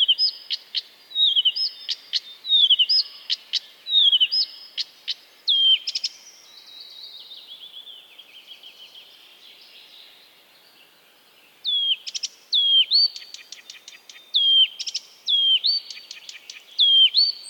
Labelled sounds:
Blyth's Reed Warbler (Acrocephalus dumetorum)
- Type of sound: song